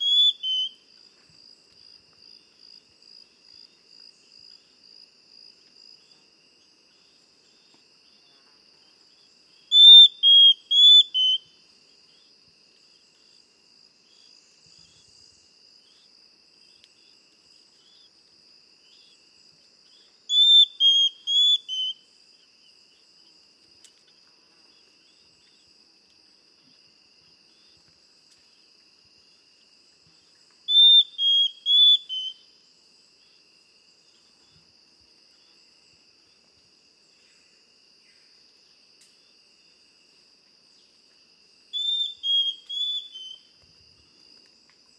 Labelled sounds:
Cordillera Azul Antbird (Myrmoderus eowilsoni)
- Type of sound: song